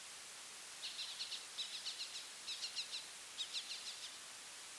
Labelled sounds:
Little Owl (Athene noctua)
- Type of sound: alarm call
- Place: Arrondissement de Villefranche-sur-Saône (near Le Perréon), Rhône, Auvergne-Rhône-Alpes, France
- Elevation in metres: 300
- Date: 2021-10-27 04:00